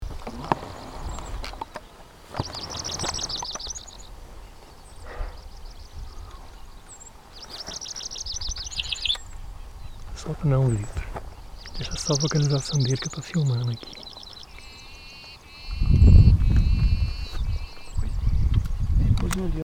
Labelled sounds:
Ochre-breasted Pipit (Anthus nattereri)
- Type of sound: song
- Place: Carrancas, Minas Gerais, Brazil
- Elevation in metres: 1240
- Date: 2010-10-30 06:30